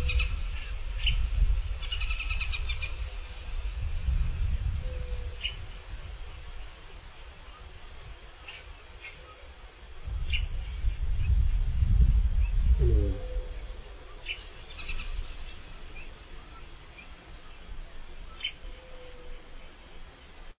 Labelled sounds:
Yellow-tufted Woodpecker (Melanerpes cruentatus)
- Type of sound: call